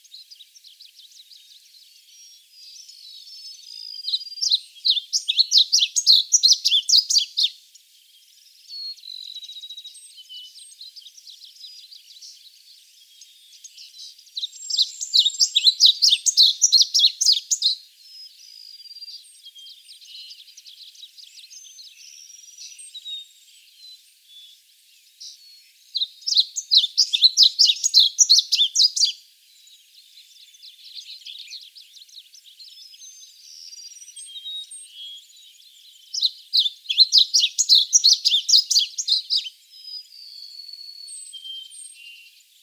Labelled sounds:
Varied Bunting (Passerina versicolor)
- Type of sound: song